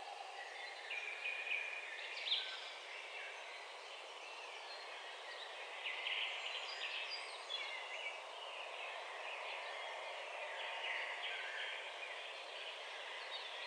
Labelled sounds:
Tawny Owl (Strix aluco)
- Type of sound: song